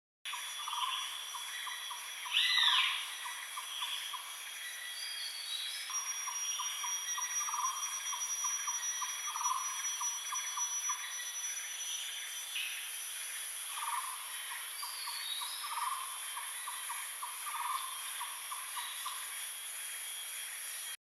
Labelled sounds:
Yellow-crowned Barbet (Psilopogon henricii)
- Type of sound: song
- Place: Taman Negara National Park, Malaysia
- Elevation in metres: 110
- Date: 2005-03-13 11:31